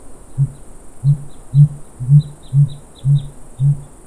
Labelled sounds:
Sooty Grouse (Dendragapus fuliginosus)
- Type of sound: call
- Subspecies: sierrae
- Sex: male
- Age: adult
- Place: High Trail near Agnew Meadow, Madera County, California, United States
- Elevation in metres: 2700
- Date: 2019-07-10 09:30
- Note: Pine Forest Tascam DR-05 Audacity